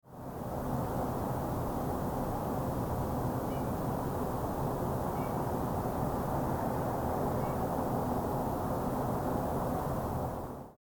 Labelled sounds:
Eurasian Bullfinch (Pyrrhula pyrrhula)
- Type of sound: nocturnal flight call
- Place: Pihlajamäki, Helsinki, Uusimaa, Finland
- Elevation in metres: 40
- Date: 2019-10-28 04:45